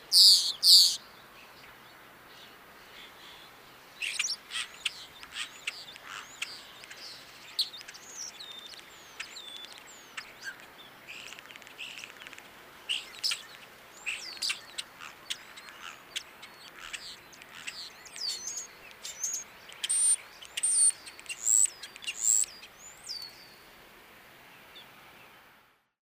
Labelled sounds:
Common Starling (Sturnus vulgaris)